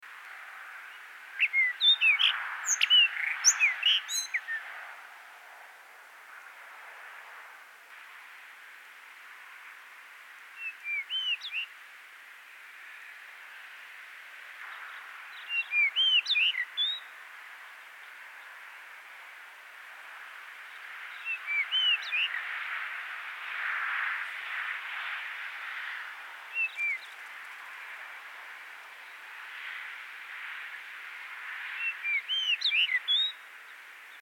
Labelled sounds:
Cape Rock Thrush (Monticola rupestris)
- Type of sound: begging call, song
- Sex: male
- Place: The Trail House (near Betty's Bay), Overberg District Municipality, Western Cape, South Africa
- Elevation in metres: 40
- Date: 2019-11-19 11:48